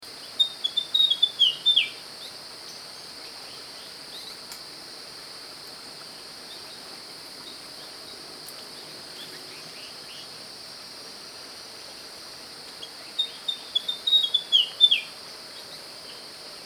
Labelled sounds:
Rufous-tailed Fantail (Rhipidura phoenicura)
- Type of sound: song
- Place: Rancabali, Bandung, West Java, Indonesia
- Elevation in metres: 1800
- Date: 2014-03-23 09:30